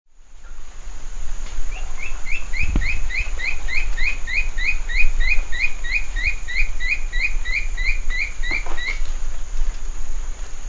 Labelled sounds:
Rufous-capped Nunlet (Nonnula ruficapilla)
- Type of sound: song
- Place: Amazon Manu Lodge, Madre de Dios, Peru
- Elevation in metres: 260
- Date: 2010-08-07 13:50
- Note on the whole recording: After human imitation